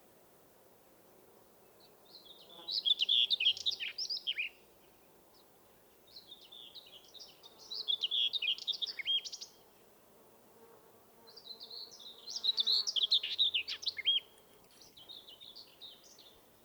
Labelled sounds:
Common Whitethroat (Curruca communis)
- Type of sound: song